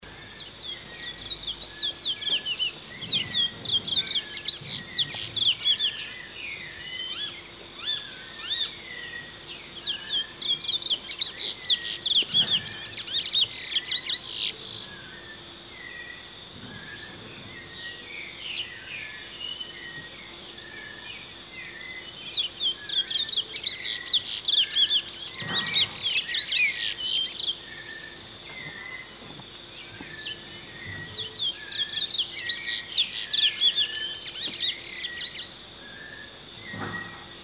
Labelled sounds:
Chestnut-bellied Seed Finch (Sporophila angolensis)
- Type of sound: song
- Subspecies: torrida
- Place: Zamora-Chinchipe: below La Cruz, Ecuador
- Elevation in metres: 920
- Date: 2004-02-13 09:25
- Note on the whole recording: Edge of patch of semi-humid forest in cultivated area